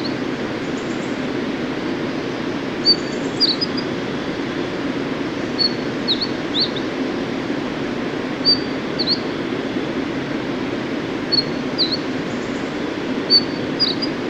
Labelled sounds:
Rufous-gorgeted Flycatcher (Ficedula strophiata)
- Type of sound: song